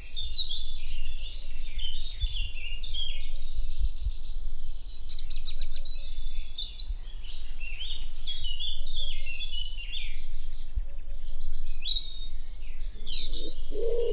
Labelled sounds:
Common Wood Pigeon (Columba palumbus)
- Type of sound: song